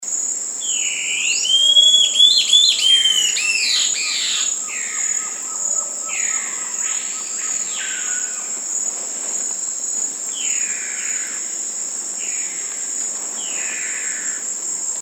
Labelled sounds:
Hairy-crested Antbird (Rhegmatorhina melanosticta)
- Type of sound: call, song
- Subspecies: melanosticta
- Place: Shiripuno Amazon Lodge, Huaorani reserve, border of Orellana and Pastaza, Ecuador
- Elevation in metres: 220
- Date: 2007-05-09 08:33
- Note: At a small antswarm. Response to playback. Score for song